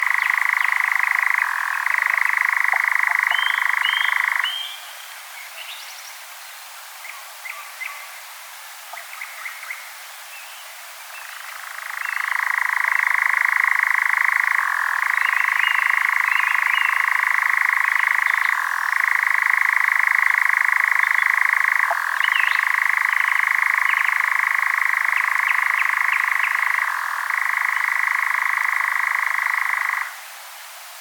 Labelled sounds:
European Nightjar (Caprimulgus europaeus)
- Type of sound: song
- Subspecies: europaeus
- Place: Nemunas Delta area, Lithuania
- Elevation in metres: 0
- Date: 2015-05-21 22:26
- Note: end of one strophe and complete second strophe